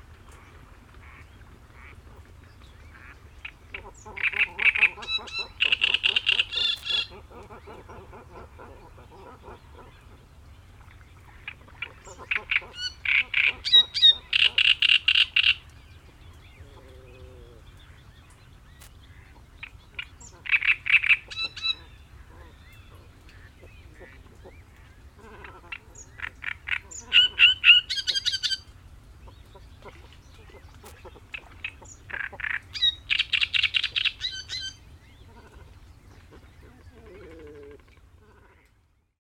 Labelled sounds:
Great Reed Warbler (Acrocephalus arundinaceus)
- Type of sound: song